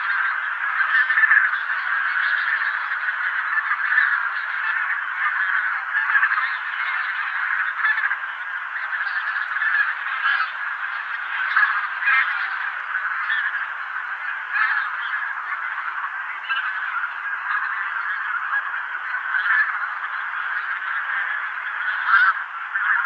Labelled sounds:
Taiga Bean Goose (Anser fabalis)
- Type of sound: call